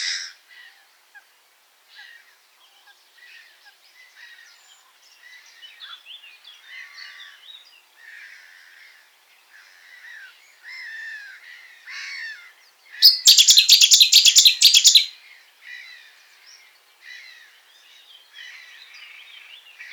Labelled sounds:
Cetti's Warbler (Cettia cetti)
- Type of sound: song